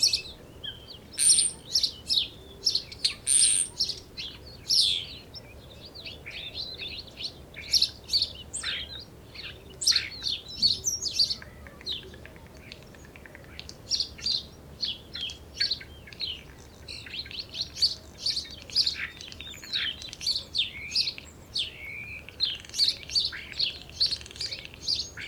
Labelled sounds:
House Sparrow (Passer domesticus)
- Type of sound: call